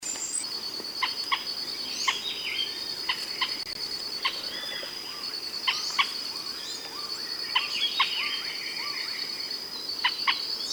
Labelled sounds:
Pinto's Spinetail (Synallaxis infuscata)
- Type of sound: song
- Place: Estação Ecológica de Murici, Alagoas, Brazil
- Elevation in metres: 110
- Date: 2001-11-12 05:22
- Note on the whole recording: just below IBAMA reserve - strip of forest on one side of road, pasture on other